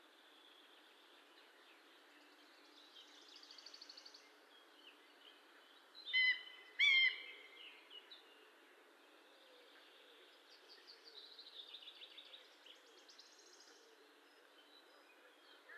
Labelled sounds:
Common Buzzard (Buteo buteo)
- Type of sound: call